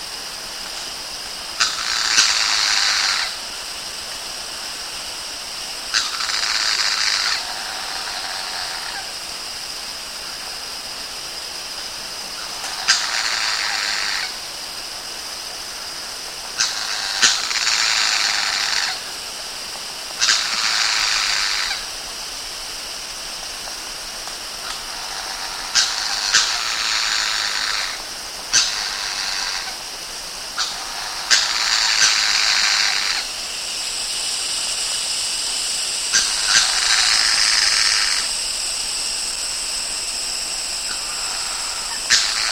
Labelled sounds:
Whitehead's Broadbill (Calyptomena whiteheadi)
- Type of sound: song